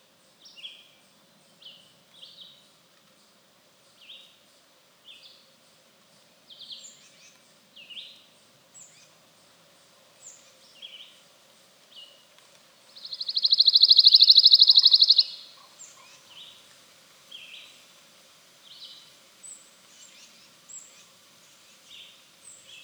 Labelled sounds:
Pine Warbler (Setophaga pinus)
- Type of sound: song